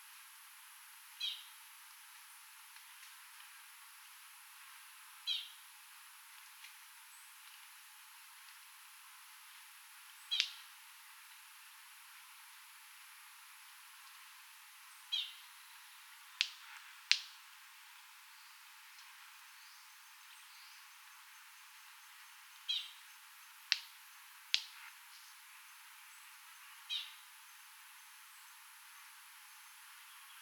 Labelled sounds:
Kinglet Manakin (Machaeropterus regulus)
- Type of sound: call